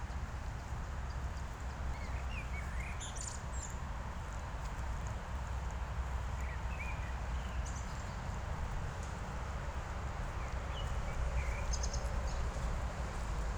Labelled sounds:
Common Blackbird (Turdus merula)
- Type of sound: song